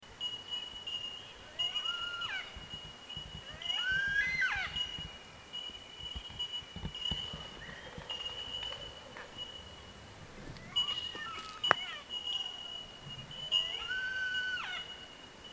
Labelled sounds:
Yellow-tailed Black Cockatoo (Zanda funerea)
- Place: Kenilworth, Sunshine Coast Regional, Queensland, Australia
- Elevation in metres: 140
- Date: 2021-04-15 13:00